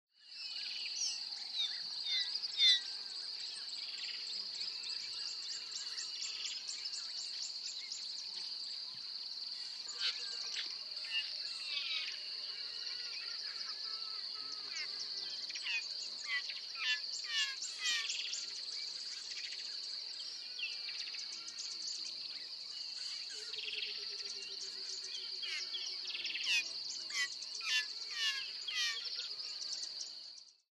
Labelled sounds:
Lesser Striped Swallow (Cecropis abyssinica)